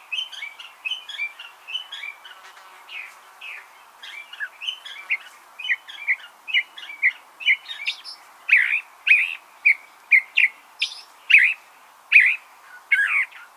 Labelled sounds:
California Thrasher (Toxostoma redivivum)
- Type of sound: song